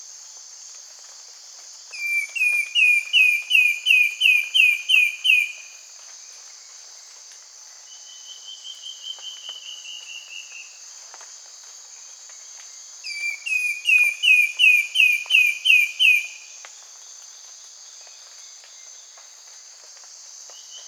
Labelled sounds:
Sooty Antbird (Percnostola fortis)
- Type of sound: song
- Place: Sani Lodge, Sucumbíos, Ecuador
- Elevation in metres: 240
- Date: 2019-05-12 09:30